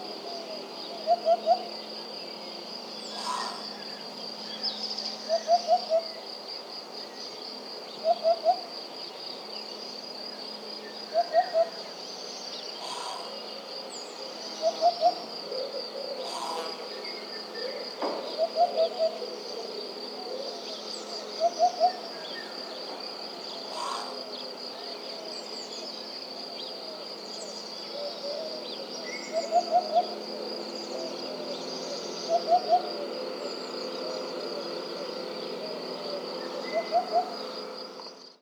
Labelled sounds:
Eurasian Hoopoe (Upupa epops)
- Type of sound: song